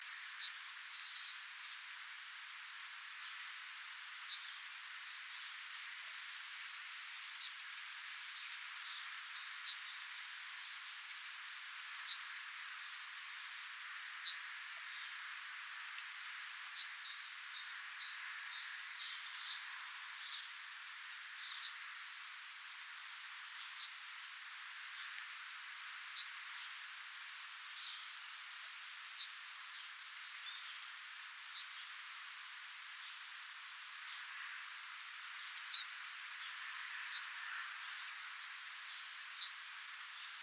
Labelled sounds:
Yellowhammer (Emberiza citrinella)
- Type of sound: call
- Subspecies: citrinella
- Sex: male
- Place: Karower Teiche, Berlin, Germany
- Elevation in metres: 50
- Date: 2017-03-12 09:49
- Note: calls of a male: dzzt, one zitt-call